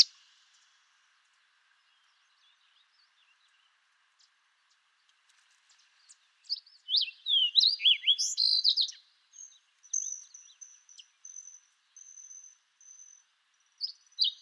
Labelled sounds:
Slate-colored Fox Sparrow (Passerella schistacea)
- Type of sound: song